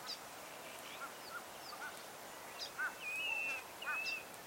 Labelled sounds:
Common Waxbill (Estrilda astrild)
- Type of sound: song
- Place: Ol Pajeta Conservancy, Laikipia, Kenya
- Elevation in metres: 1800
- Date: 2015-05-03 09:00